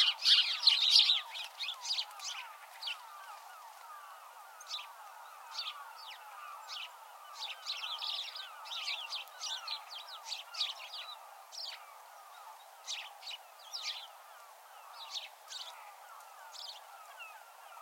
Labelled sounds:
House Sparrow (Passer domesticus)